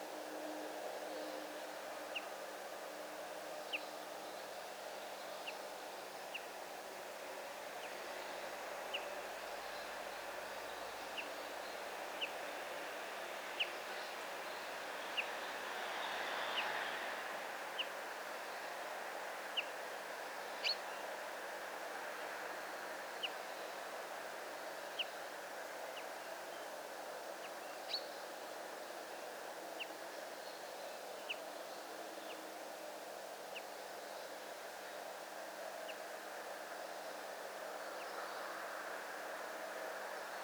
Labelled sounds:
Common Chaffinch (Fringilla coelebs)